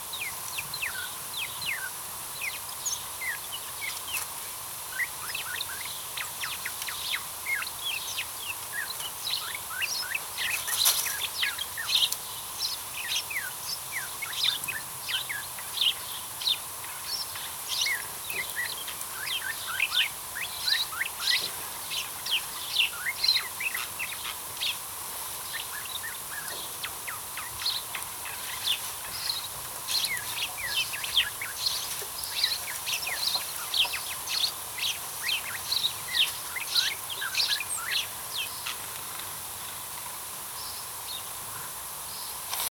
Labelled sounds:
Northern Cardinal (Cardinalis cardinalis)
- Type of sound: subsong